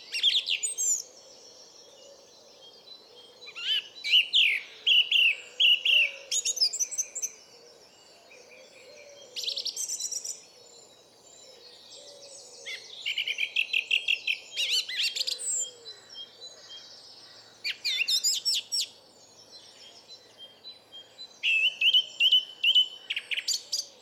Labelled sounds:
Song Thrush (Turdus philomelos)
- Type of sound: song